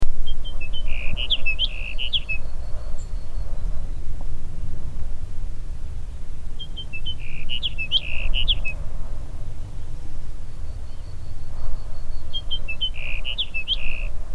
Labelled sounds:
Sagebrush Sparrow (Artemisiospiza nevadensis)
- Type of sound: song
- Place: Plateau N of Paradox Valley, Montrose County, Colorado, United States
- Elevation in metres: 1900
- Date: 2014-05-23 10:30
- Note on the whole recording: Late morning songs by bird perched in sagebrush, about 15m from mic. Wind noise below 100 Hz filtered